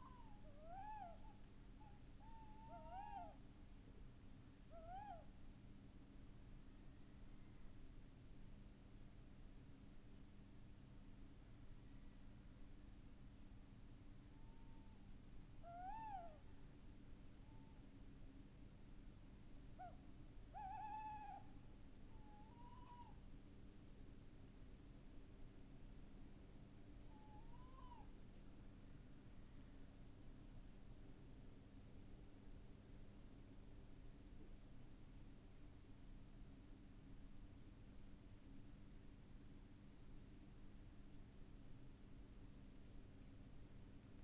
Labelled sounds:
Tawny Owl (Strix aluco)
- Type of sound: call